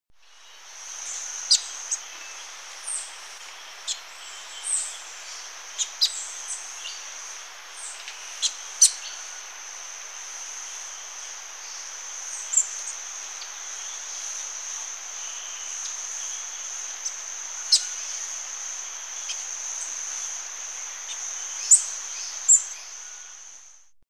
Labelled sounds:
Metallic-green Tanager (Tangara labradorides)
- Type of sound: call
- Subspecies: labradorides
- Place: Pichincha: Mindo area, Ecuador
- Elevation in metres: 1600
- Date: 1998-03-06